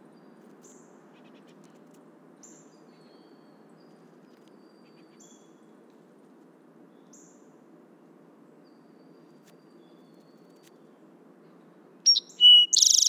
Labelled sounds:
Eastern Towhee (Pipilo erythrophthalmus)
- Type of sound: song